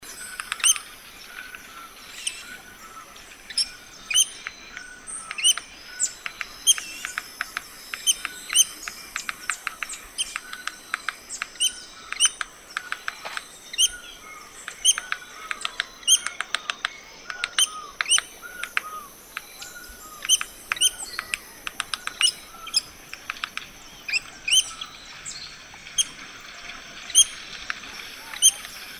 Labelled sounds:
Choco Woodpecker (Veniliornis chocoensis)
- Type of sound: call
- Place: La Union Road, 6.5 km NW of Alto Tambo, Esmeraldas, Ecuador
- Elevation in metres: 650
- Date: 2012-02-21 8:20
- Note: Several males together on a thin tree, one of which vocalizing. Response to playback